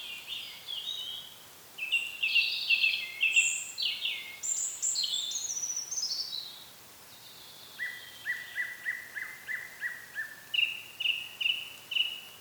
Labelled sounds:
Song Thrush (Turdus philomelos)
- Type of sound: song